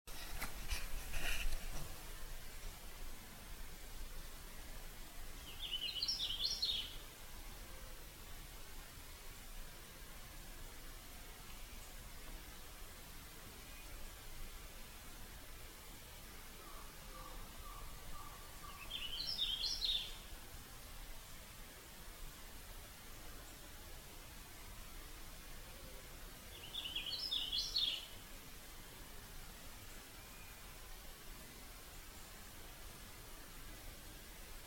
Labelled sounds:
Warbling Vireo (Vireo gilvus)
- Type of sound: call, song
- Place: Jalisco, Mexico
- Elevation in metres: 2300
- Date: 2012-03-17 09:00
- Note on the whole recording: Bosque tropical subcaducifolio y encinar. En Cañada